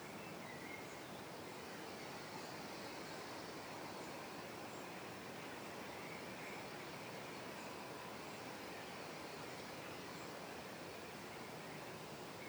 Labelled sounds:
Common Chaffinch (Fringilla coelebs)
- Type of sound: call, flight call
- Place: Bobingen / Schwettinger -in Bayern, Germany
- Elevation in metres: 516
- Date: 2019-06-03 10:30